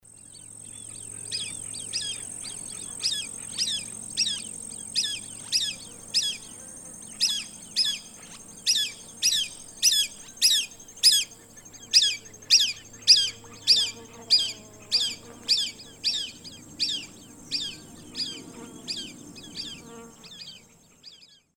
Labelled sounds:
Black-bellied Whistling Duck (Dendrocygna autumnalis)
- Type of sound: flight call
- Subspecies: autumnalis
- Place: Guayas: Laguna El Canclón, Ecuador
- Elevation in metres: 10